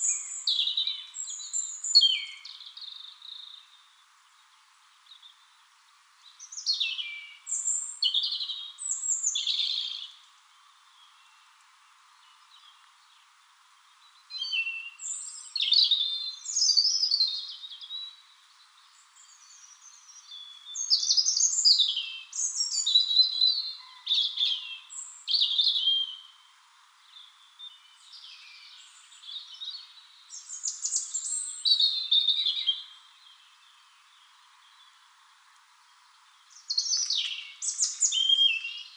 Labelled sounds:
European Robin (Erithacus rubecula)
- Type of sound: song